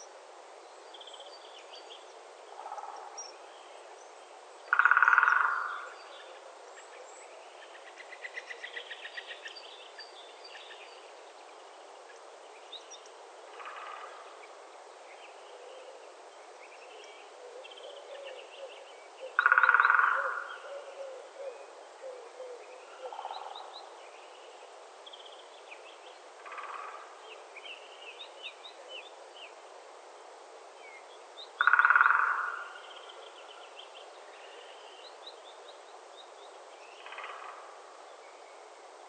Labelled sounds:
Great Spotted Woodpecker (Dendrocopos major)